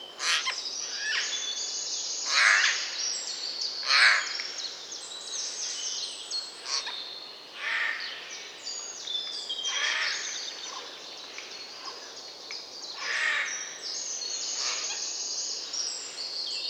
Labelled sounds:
Eurasian Jay (Garrulus glandarius)
- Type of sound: call, mimicry/imitation, odd call
- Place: Ville-d'Avray, Hauts-de-Seine, Île-de-France, France
- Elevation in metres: 130
- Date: 2020-04-04 07:00